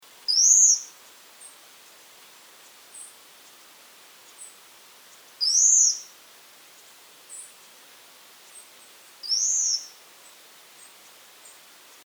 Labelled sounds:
Slaty-backed Chat-Tyrant (Ochthoeca cinnamomeiventris)
- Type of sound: song
- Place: Tapichalaca NR, Zamora Chinchipe, Ecuador
- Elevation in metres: 2600
- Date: 2018-03-31